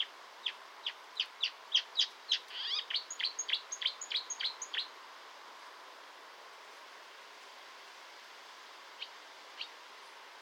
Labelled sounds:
Marsh Warbler (Acrocephalus palustris)
- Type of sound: imitation